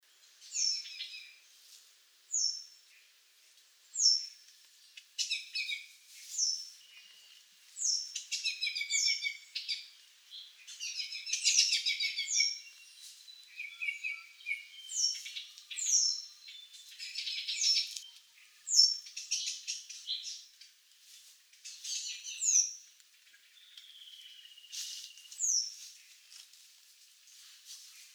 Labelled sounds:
Fan-tailed Warbler (Basileuterus lachrymosus)
- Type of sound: call
- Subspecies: lachrymosus
- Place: Limonar, near El Triunfo, Chiapas, Mexico
- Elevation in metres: 1100
- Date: 2015-03-28 08:02